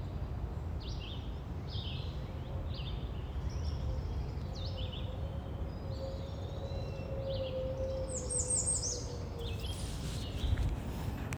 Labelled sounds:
Red-eyed Vireo (Vireo olivaceus)
- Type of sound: song
- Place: Fort Bunker Hill Park, United States
- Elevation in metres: 70
- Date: 2023-05-16 7:21